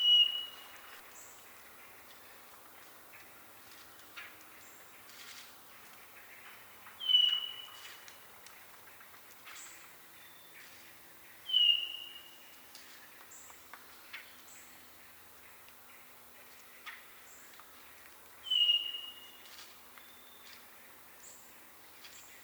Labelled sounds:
Hermit Thrush (Catharus guttatus)
- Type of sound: call